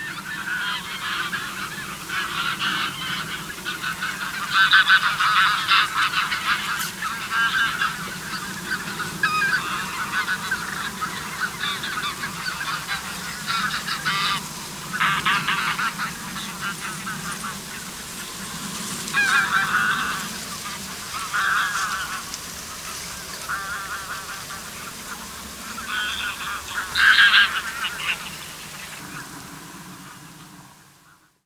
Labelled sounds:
Greylag Goose (Anser anser)
- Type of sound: flight call